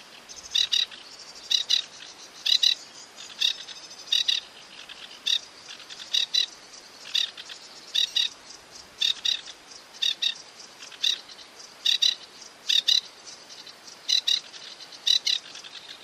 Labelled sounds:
Sedge Warbler (Acrocephalus schoenobaenus)
- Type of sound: call